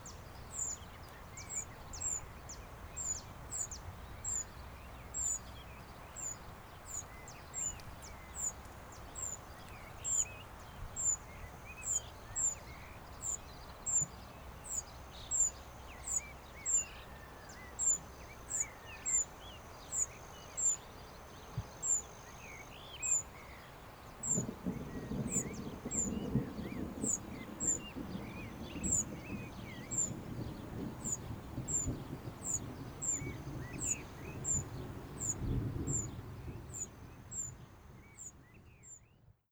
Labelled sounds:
European Serin (Serinus serinus)
- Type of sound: begging call